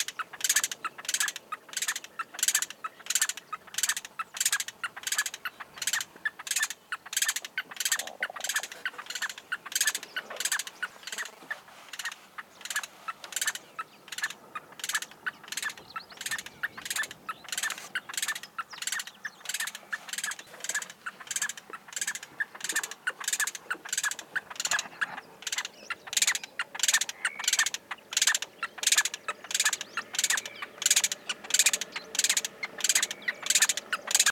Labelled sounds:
Usambiro Barbet (Trachyphonus usambiro)
- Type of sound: song